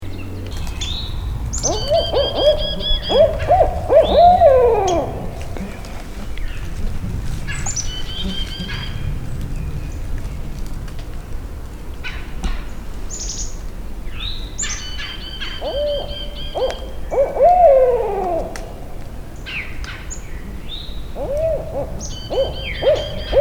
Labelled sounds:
Barred Owl (Strix varia)
- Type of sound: call
- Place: Trail Wood Sanctuary, Hampton, Windham County, Connecticut, United States
- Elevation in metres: 160
- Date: 2015-05-14 17:30